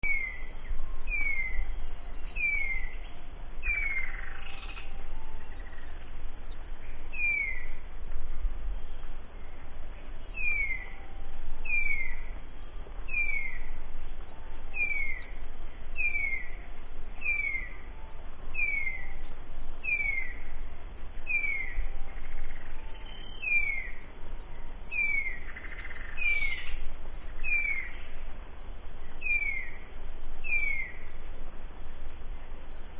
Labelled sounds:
Slaty-capped Shrike-Vireo (Vireolanius leucotis)
- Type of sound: song
- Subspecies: leucotis
- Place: Wildsumaco, 5km NW Guagua Sumaco, Napo, Ecuador
- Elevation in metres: 1450
- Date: 2007-12-22 11:15